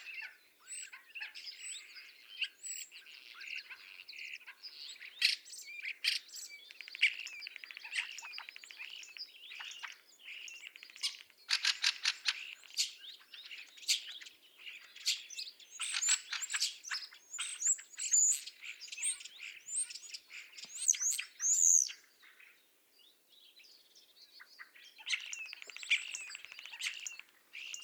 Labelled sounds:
Common Starling (Sturnus vulgaris)
- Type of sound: song